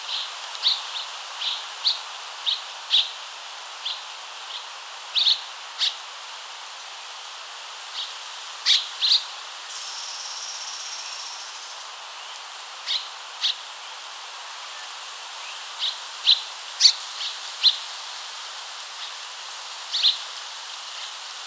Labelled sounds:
Red-rumped Swallow (Cecropis daurica)
- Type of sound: call, flight call
- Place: Parque Nacional de Monfragüe (near Torrejón el Rubio), Cáceres, Extremadura, Spain
- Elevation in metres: 260
- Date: 2018-07-01 07:00